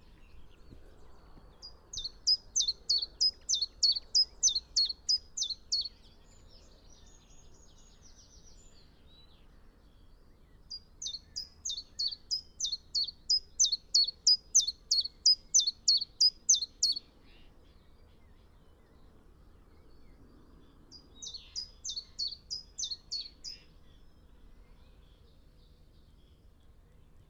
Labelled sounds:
Common Chiffchaff (Phylloscopus collybita)
- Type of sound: song
- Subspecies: collybita
- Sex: male
- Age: adult
- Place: Ryedale District (near West Lutton), North Yorkshire, England, United Kingdom
- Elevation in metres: 110
- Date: 2024-04-10 06:46